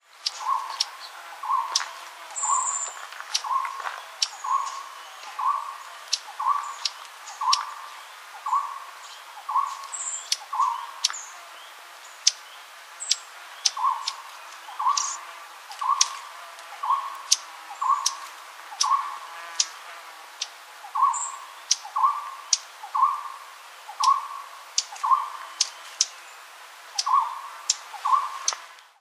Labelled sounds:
Golden-throated Barbet (Psilopogon franklinii)
- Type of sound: song
- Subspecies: franklinii
- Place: Mount Victoria, Myanmar
- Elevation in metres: 2800
- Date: 2012-12-10 15:00